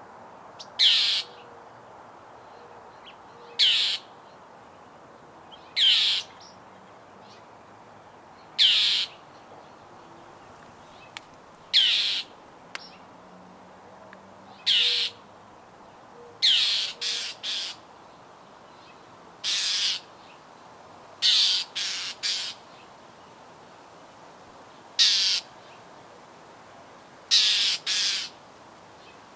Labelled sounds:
Northern Mockingbird (Mimus polyglottos)
- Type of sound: alarm call